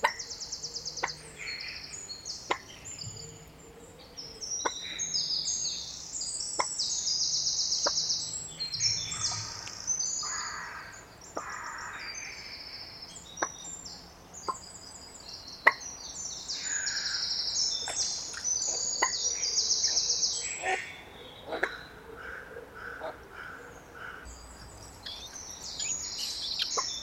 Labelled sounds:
Common Moorhen (Gallinula chloropus)
- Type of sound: call